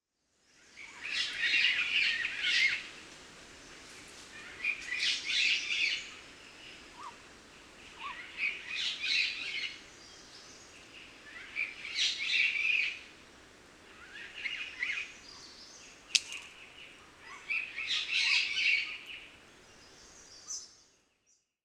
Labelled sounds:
Large Cuckooshrike (Coracina macei)
- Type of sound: song
- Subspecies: siamensis
- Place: Doi Pha Hom Pok National Park (Doi Lang East), Thailand
- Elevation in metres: 1800
- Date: 2016-03-05 16:30